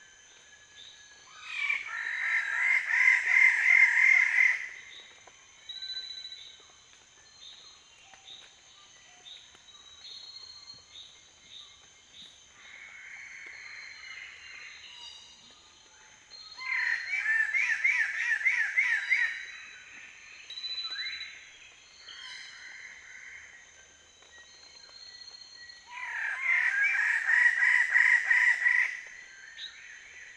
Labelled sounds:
Standardwing (Semioptera wallacii)
- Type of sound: song